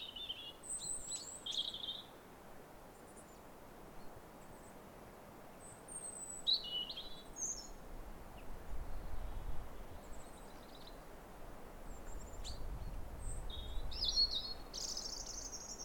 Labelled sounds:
European Robin (Erithacus rubecula)
- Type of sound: song